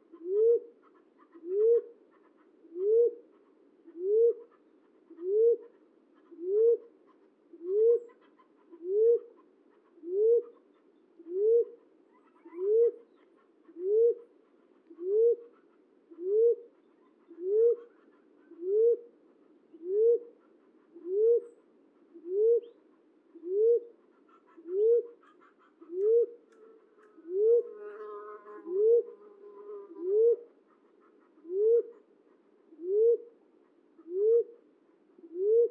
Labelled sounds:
Maroon-chested Ground Dove (Paraclaravis mondetoura)
- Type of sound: song